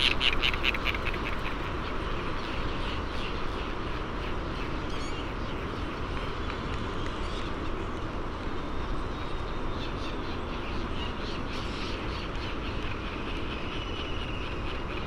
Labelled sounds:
White Tern (Gygis alba)
- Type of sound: call